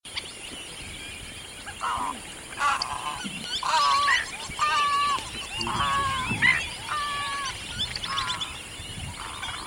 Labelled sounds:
Great Egret (Ardea alba)
- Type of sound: song
- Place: Los Llanos - Hato el Cedral, Venezuela
- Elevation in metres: 90
- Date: 1998-12-10 00:00